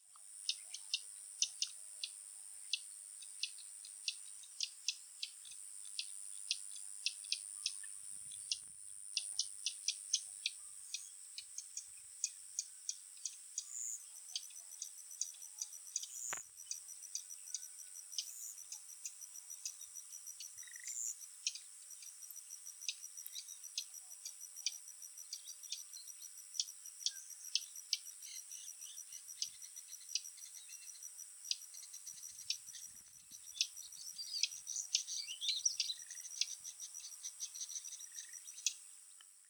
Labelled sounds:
Dusky Warbler (Phylloscopus fuscatus)
- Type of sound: call
- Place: Nong Kham Sen, Vientiane Prefecture, Laos
- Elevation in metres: 170
- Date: 2020-11-15 08:00